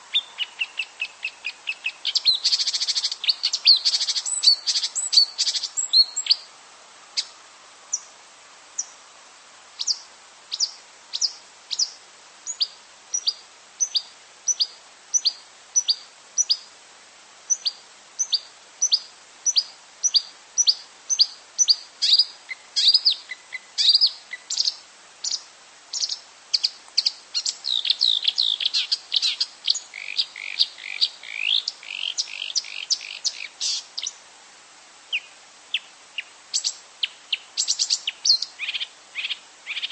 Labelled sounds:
Marsh Warbler (Acrocephalus palustris)
- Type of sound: song